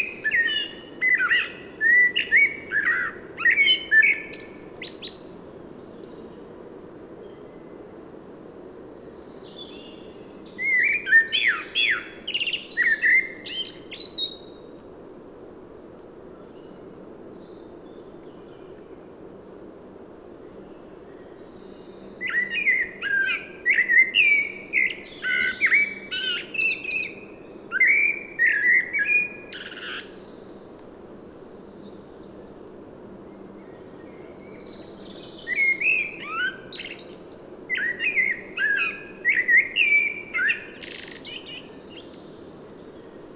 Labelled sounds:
Common Blackbird (Turdus merula)
- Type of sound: song